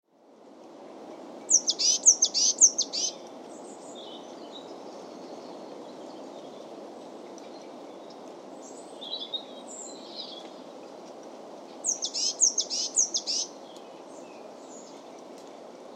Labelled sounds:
Coal Tit (Periparus ater)
- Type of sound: song
- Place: Veiga de Pedramarrada, Carnota, Galicia, Spain
- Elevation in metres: 10
- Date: 2022-03-19 13:30